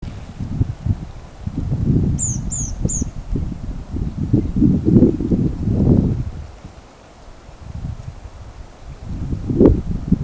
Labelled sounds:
Olive-backed Pipit (Anthus hodgsoni)
- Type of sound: flight call
- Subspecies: yunnanensis
- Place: Khasanskiy rayon, Primorskiy kray, Russian Federation
- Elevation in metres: 130
- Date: 2015-05-10 09:00